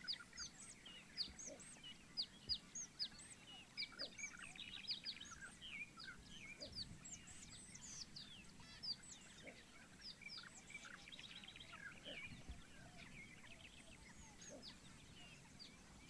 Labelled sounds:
Little Bittern (Ixobrychus minutus)
- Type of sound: call